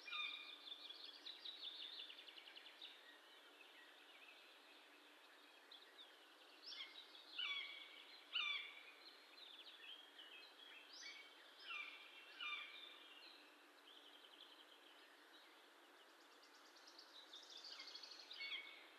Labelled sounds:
Common Buzzard (Buteo buteo)
- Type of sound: call